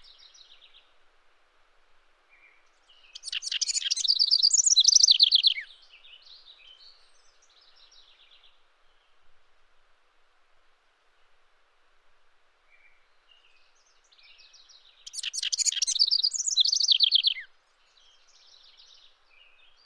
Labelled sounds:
House Wren (Troglodytes aedon)
- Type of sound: song